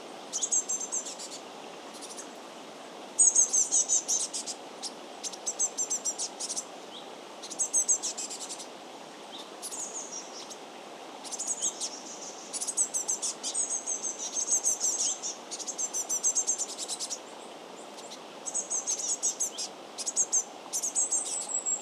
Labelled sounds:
Eurasian Blue Tit (Cyanistes caeruleus)
- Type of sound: begging call
- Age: juvenile
- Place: Baggböle, Umeå, Västerbottens län, Sweden
- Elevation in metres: 10
- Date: 2017-07-23 07:00